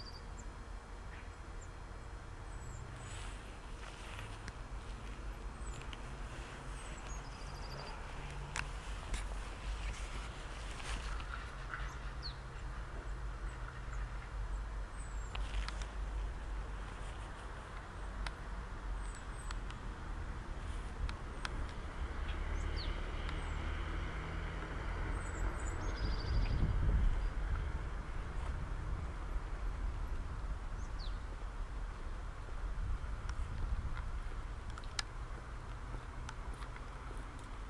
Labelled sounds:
Great Tit (Parus major)